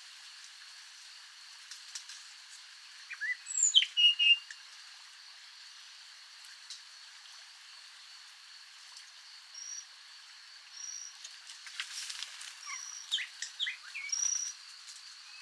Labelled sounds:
Blue Mockingbird (Melanotis caerulescens)
- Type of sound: song